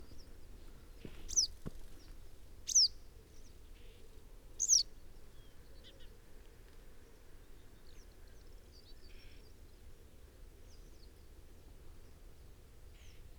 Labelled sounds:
Western Yellow Wagtail (Motacilla flava)
- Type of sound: call, flight call
- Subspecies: flavissima
- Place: Ryedale District, (near Helperthorpe), North Yorkshire, England, United Kingdom
- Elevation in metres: 90
- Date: 2021-07-27 06:17